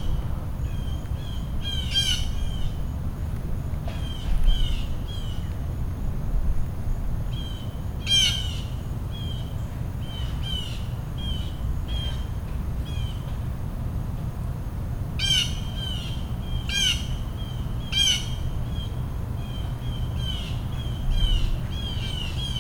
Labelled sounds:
Blue Jay (Cyanocitta cristata)
- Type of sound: song